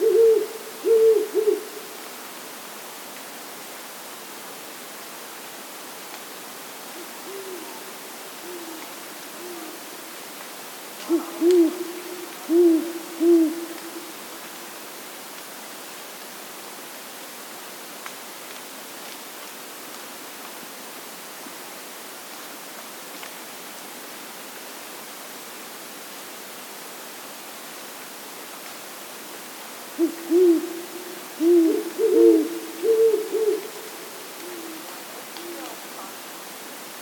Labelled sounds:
Great Horned Owl (Bubo virginianus)